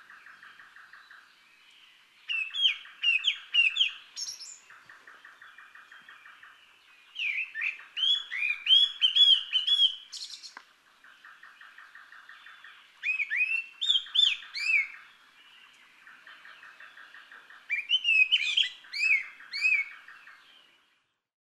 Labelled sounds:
Grey-winged Blackbird (Turdus boulboul)
- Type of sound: song